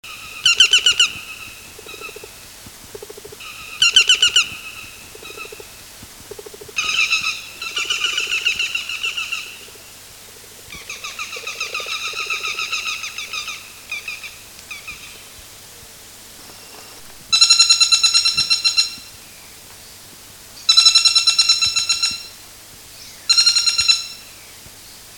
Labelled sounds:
Himalayan Flameback (Dinopium shorii)
- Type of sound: flight call, wingbeats
- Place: Sauraha, central region, Nepal
- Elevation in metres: 180
- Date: 1987-01-13 11:00
- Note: 4 to 6 birds chasing each other. Including wingbeats